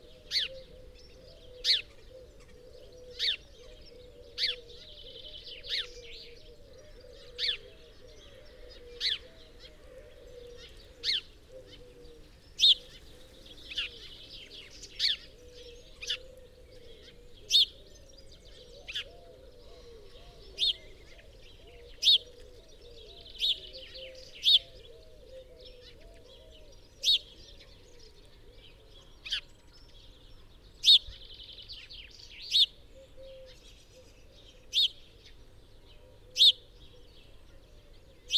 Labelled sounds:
Eurasian Tree Sparrow (Passer montanus)
- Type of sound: call